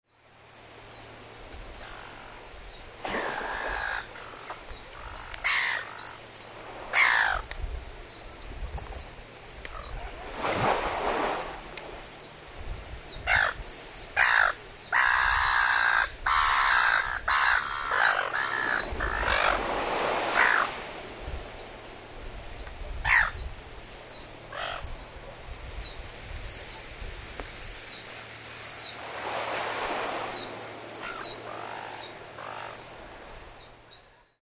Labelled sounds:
Silver Gull (Chroicocephalus novaehollandiae)
- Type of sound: call
- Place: Baie de Kuto, Île des Pins, New Caledonia, France
- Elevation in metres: 0
- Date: 2012-07-09 13:23
- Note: Calls from juvenile and adult